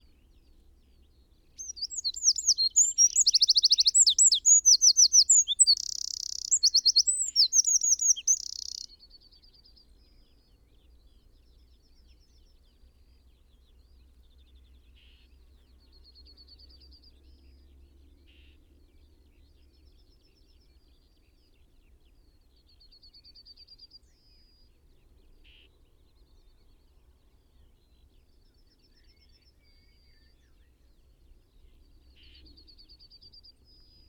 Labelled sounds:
Eurasian Wren (Troglodytes troglodytes)
- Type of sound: song
- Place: Ryedale District (near West Lutton), North Yorkshire, England, United Kingdom
- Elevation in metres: 90
- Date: 2016-06-07 08:33